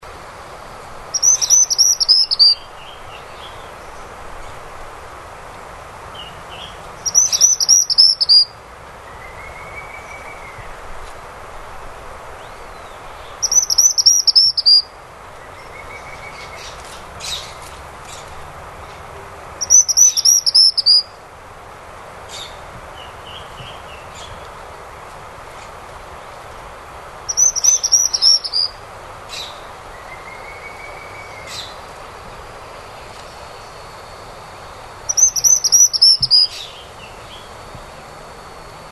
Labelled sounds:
Squamate Antbird (Myrmoderus squamosus)
- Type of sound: song
- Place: Ubatuba, SP. Fazenda Angelim, Brazil
- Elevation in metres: 100
- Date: 1998-12-19 11:11
- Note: slightly overmodulated